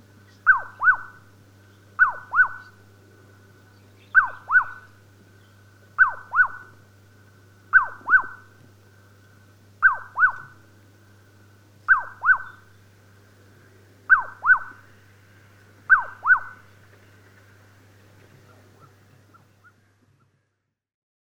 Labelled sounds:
Freckled Nightjar (Caprimulgus tristigma)
- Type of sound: song